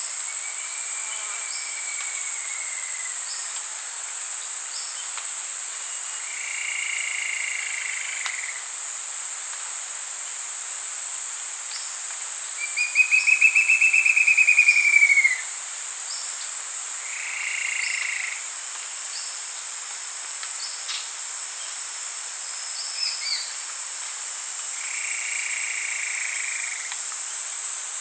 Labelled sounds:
Spot-crowned Antvireo (Dysithamnus puncticeps)
- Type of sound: call, song
- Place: Playa de Oro, Esmeraldas Province, Ecuador
- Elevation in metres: 160
- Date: 2012-03-24 11:29
- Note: song of two males (first the distant one, then once the close one) and several clearly distinguishable songs/calls of a close-by female, the close male and female were observed. Birds especially actively vocalising after playback of their own voice